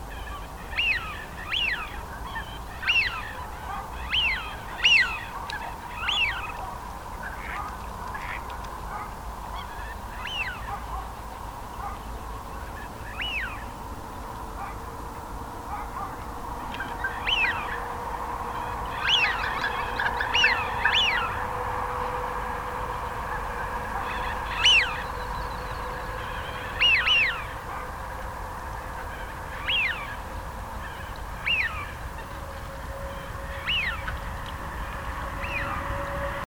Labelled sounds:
Eurasian Wigeon (Mareca penelope)